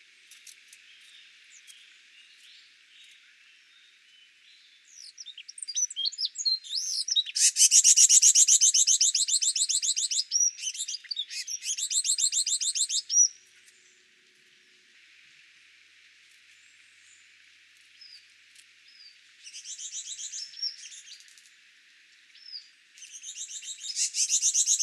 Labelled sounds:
Timberline Wren (Thryorchilus browni)
- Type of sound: song